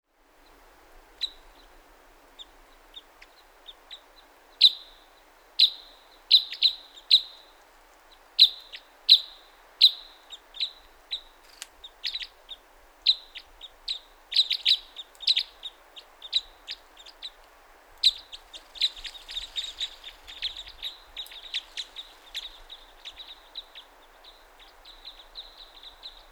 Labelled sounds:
Red Crossbill (Loxia curvirostra)
- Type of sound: call, flight call
- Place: Gmina Lipowiec Kościelny, mławski, mazowieckie, Poland
- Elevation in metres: 170
- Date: 2017-02-26 11:00
- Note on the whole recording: Types A, B, C and X. In the larch woods